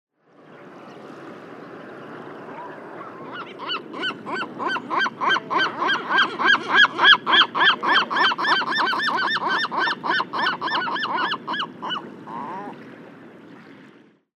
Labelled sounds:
Western Gull (Larus occidentalis)
- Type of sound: call
- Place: San Diego Bay, Coronado, San Diego County, California, United States
- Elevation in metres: 0
- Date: 2013-04-15 08:36
- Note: on bay shore